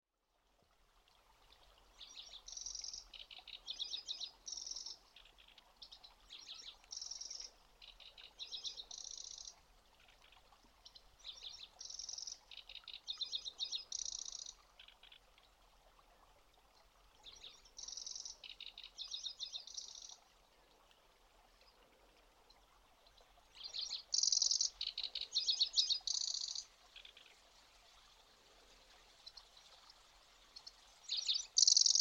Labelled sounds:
Pallas's Grasshopper Warbler (Helopsaltes certhiola)
- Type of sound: subsong
- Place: Khurkh Bird Ringing Station, Binder, Khentii, Mongolia
- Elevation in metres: 1100
- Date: 2022-08-23 05:30